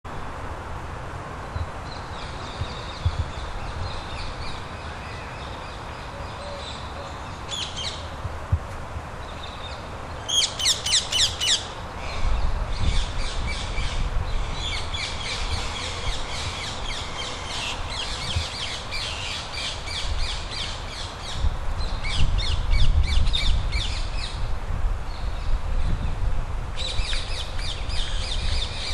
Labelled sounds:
Rose-ringed Parakeet (Psittacula krameri)
- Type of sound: call
- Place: parque de maría luisa, sevilla, andalucía, Spain
- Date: 2015-01-08